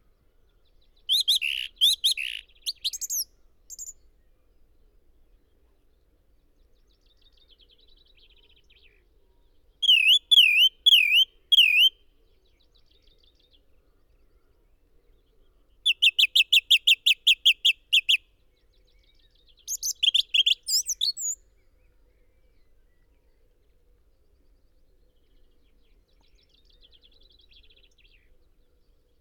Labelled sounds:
Song Thrush (Turdus philomelos)
- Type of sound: song